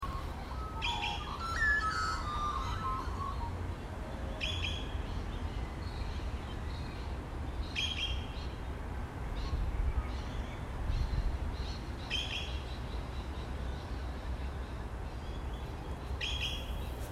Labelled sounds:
Grey Currawong (Strepera versicolor)
- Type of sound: call
- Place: Coburg North, Moreland City, Victoria, Australia
- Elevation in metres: 60
- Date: 2020-07-03 07:45
- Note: A bird calling from gum trees in a park